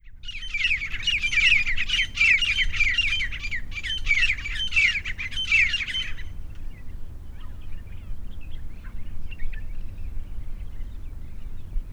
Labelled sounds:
Grey Francolin (Ortygornis pondicerianus)
- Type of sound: call
- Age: adult
- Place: Lulu Island, Abu Dhabi, United Arab Emirates
- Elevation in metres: 0
- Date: 2023-01-08 08:00
- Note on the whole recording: Several birds on dry, open ground, surrounded by cover. Calling from ground and eventually flying. Several cuts of same birds in track